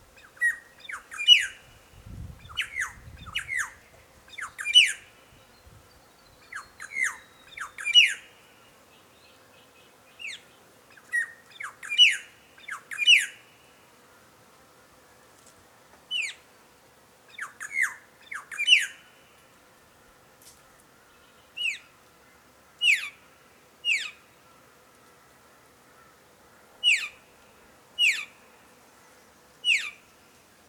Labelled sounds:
Australasian Figbird (Sphecotheres vieilloti)
- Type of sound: song